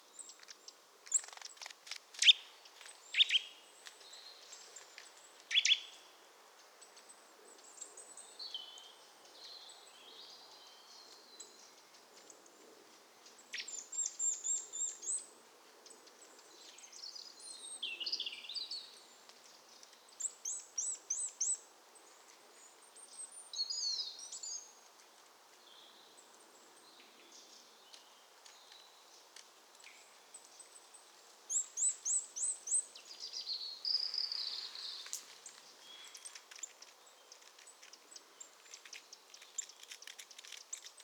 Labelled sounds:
Eurasian Nuthatch (Sitta europaea)
- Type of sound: flight call, two types of flight calls
- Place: Rambouillet, Yvelines, Île-de-France, France
- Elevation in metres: 170
- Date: 2020-03-07 07:00